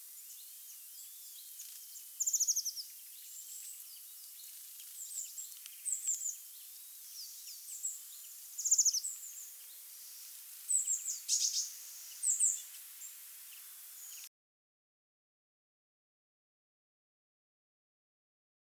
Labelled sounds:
Eurasian Blue Tit (Cyanistes caeruleus)